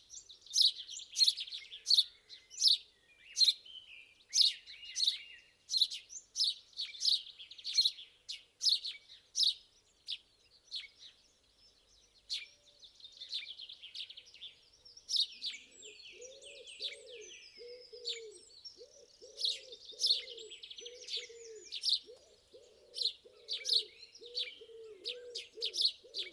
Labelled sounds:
House Sparrow (Passer domesticus)
- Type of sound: call